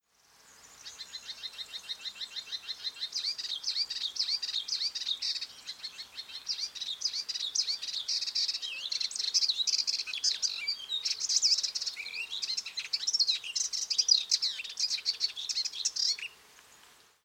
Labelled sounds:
Melodious Warbler (Hippolais polyglotta)
- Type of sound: song
- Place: Mainz-Bingen (near Ingelheim am Rhein), Darmstadt, Rheinland-Pfalz, Germany
- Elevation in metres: 100
- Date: 2020-05-17 14:30